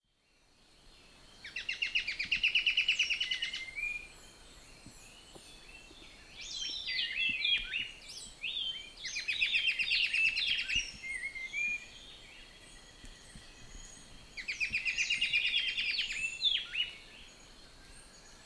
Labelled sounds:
Dusky Antbird (Cercomacroides tyrannina)
- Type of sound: song
- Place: Los Guacamayas - trail to Peru Waka ruinas, Guatemala
- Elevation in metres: 100
- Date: 2018-07-28 08:00
- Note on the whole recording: Pulsing song given from bird replying to playback. Also Spot-breasted Wren singing